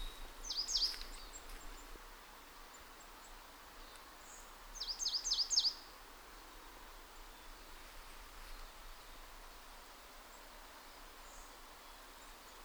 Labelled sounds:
Coal Tit (Periparus ater)